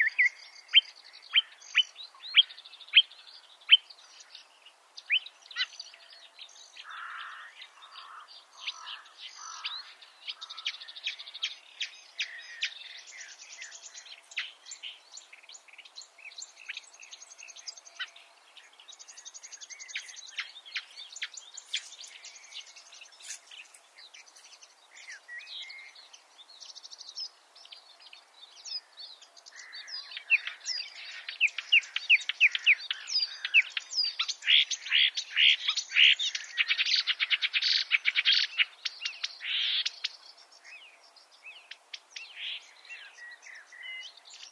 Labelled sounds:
Marsh Warbler (Acrocephalus palustris)
- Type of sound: song